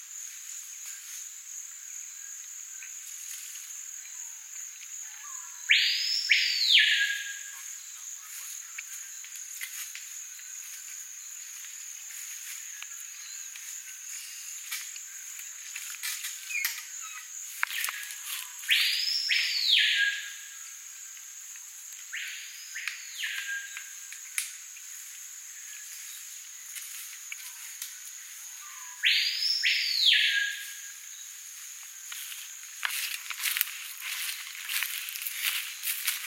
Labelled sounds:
Screaming Piha (Lipaugus vociferans)
- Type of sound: call